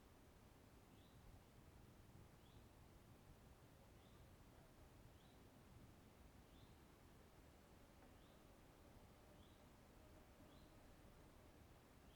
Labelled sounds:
Common Chiffchaff (Phylloscopus collybita)
- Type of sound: call